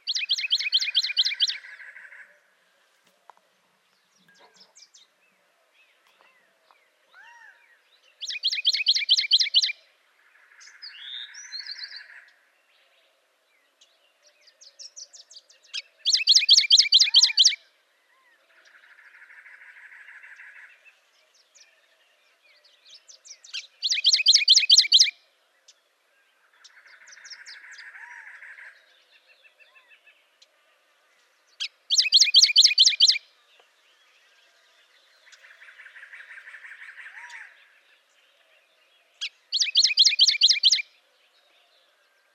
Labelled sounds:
Canyon Towhee (Melozone fusca)
- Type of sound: song